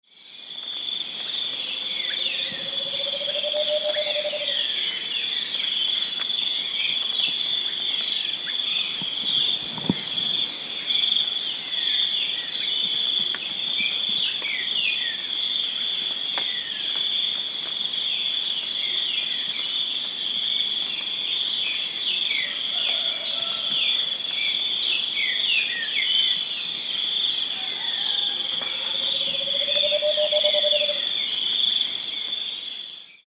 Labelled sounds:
Scaled Antpitta (Grallaria guatimalensis)
- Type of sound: song
- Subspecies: regulus
- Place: Palanda, Zamora Chinchipe, Ecuador
- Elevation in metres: 1300
- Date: 2016-02-23 06:00